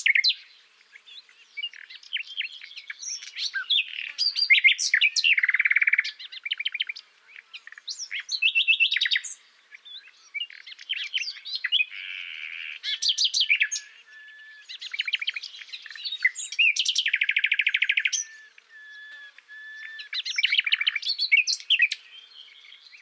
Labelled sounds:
Common Nightingale (Luscinia megarhynchos)
- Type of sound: song